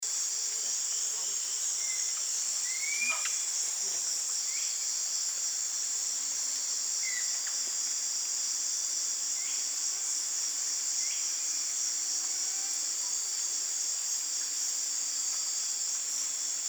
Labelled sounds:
Yellow-billed Jacamar (Galbula albirostris)
- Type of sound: call, song
- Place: Allpahuayo-Mishana Reserve, Loreto, Peru
- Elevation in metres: 130
- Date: 2015-12-22 09:30
- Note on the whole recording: Calls and a trill (at end) from a pair perched about 4-5m up in understory of tall terra firme forest around treefall gap